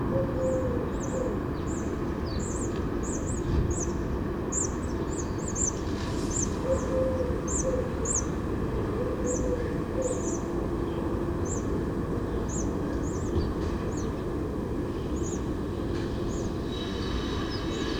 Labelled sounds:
Hawfinch (Coccothraustes coccothraustes)
- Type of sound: flight call
- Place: Leno, Provincia di Brescia, Lombardia, Italy
- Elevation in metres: 70
- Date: 2022-10-13 09:30